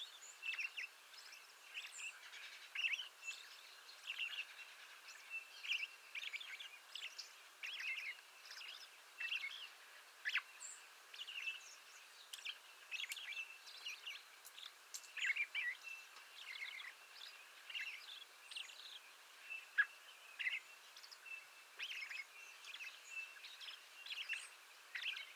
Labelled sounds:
American Robin (Turdus migratorius)